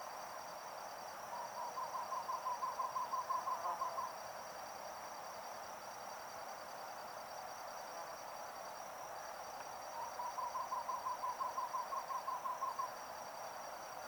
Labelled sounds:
Spot-winged Wood Quail (Odontophorus capueira)
- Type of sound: call
- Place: Doutor Pedrinho, Doutor Pedrinho, Santa Catarina, Brazil
- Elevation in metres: 500
- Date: 2015-03-04 08:47